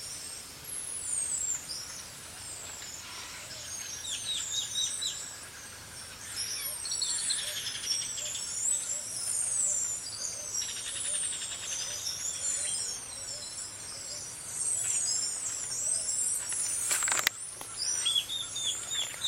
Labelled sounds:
Bronzed Cowbird (Molothrus aeneus)
- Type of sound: call